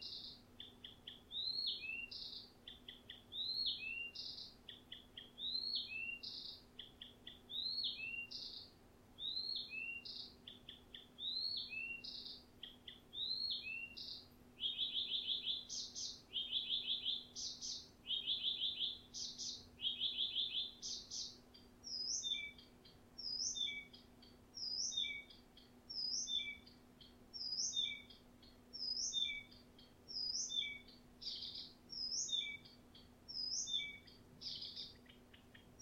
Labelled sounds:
Blyth's Reed Warbler (Acrocephalus dumetorum)
- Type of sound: song